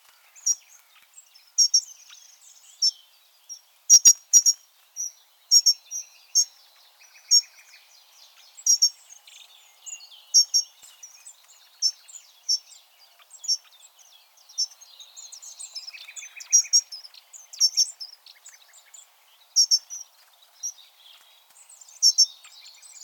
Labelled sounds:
Dunnock (Prunella modularis)
- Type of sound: call
- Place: Marçay, Vienne, Nouvelle-Aquitaine, France
- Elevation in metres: 140
- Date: 2020-04-15 10:57